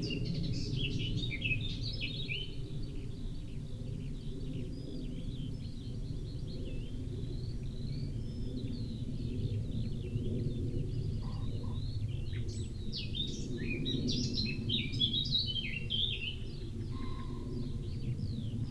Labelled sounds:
Eurasian Blackcap (Sylvia atricapilla)
- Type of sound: song